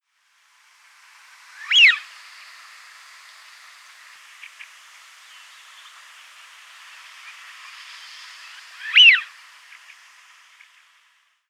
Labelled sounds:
Eurasian Wigeon (Mareca penelope)
- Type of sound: song
- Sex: male
- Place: Järpen, Åre Municipality, Jämtlands län, Sweden
- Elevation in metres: 320
- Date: 2015-05-17 14:00